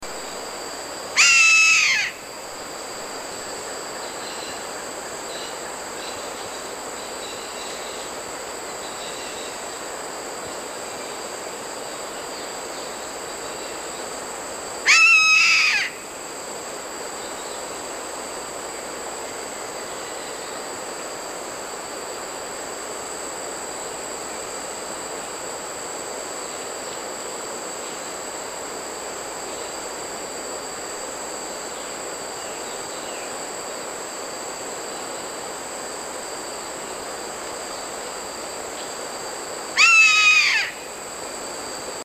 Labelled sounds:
Black Caracara (Daptrius ater)
- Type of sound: call
- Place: Amazonia Lodge, Alto Madre de Dios, Peru
- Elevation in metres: 500
- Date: 2004-08-23